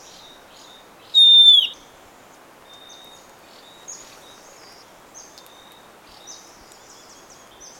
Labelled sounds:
Long-billed Wren-Babbler (Napothera malacoptila)
- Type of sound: song
- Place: Sessni Camp, Eaglenest, Arunachal Pradesh, India
- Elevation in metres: 1200
- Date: 2017-03-04 09:30
- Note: One close to ground in dense undergrowth along the road above Sessni at 1300m